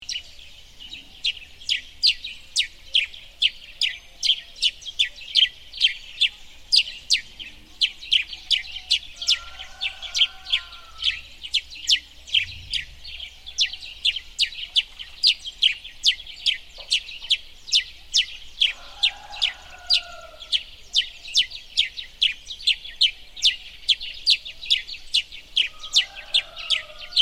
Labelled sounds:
Northern Grey-headed Sparrow (Passer griseus)
- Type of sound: song
- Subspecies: ugandae
- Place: Tanzania
- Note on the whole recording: songs of several individuals in very open rural garden